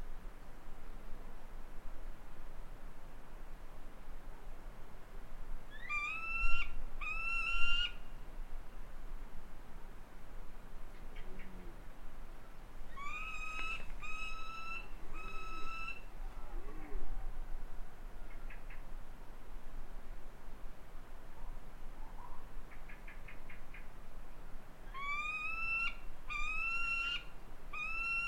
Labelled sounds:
Peregrine Falcon (Falco peregrinus)
- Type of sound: call